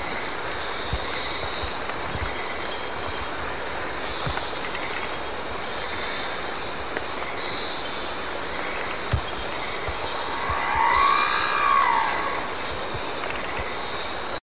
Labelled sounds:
Wattled Guan (Aburria aburri)
- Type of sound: song